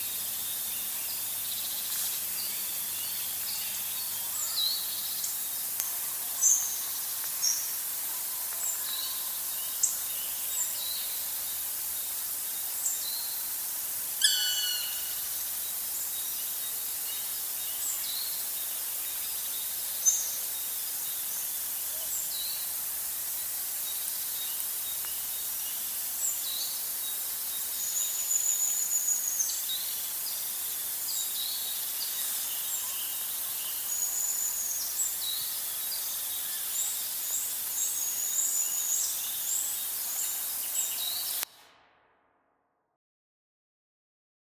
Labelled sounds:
Black Woodpecker (Dryocopus martius)